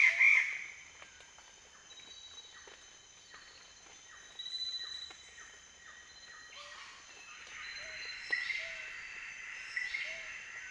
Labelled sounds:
Standardwing (Semioptera wallacii)
- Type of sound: song